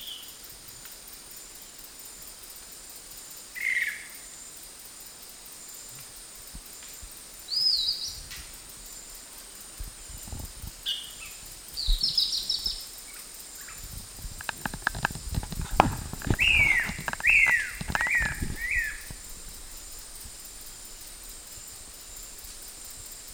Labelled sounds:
Lawrence's Thrush (Turdus lawrencii)
- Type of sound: song